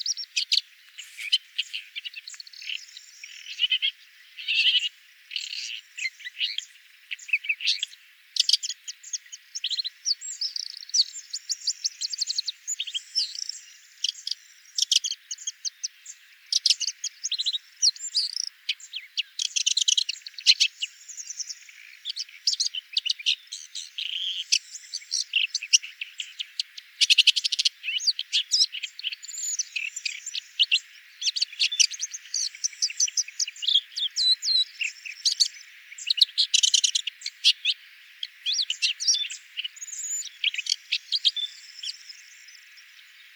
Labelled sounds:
Red-backed Shrike (Lanius collurio)
- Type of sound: song